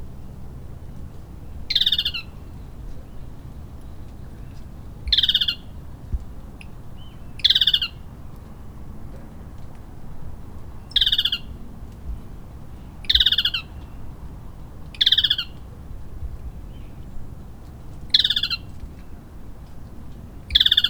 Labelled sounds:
Magellanic Tapaculo (Scytalopus magellanicus)